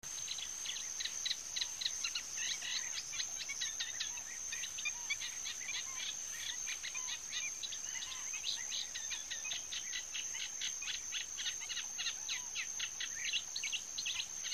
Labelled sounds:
Eurasian Reed Warbler (Acrocephalus scirpaceus)
- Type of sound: call, song
- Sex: male
- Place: brazo del este, sevilla, andalucía, Spain
- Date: 2016-03-29